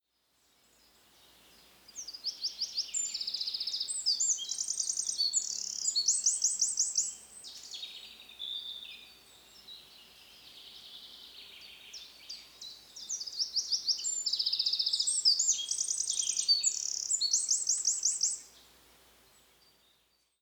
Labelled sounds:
Eurasian Wren (Troglodytes troglodytes)
- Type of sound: song
- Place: ROD Browarnik (near Tychy), Tychy, śląskie, Poland
- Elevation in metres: 260
- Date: 2020-04-08 08:28
- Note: Mixed forest, high pass filter 2000 Hz 6 dB, ZOOM H1n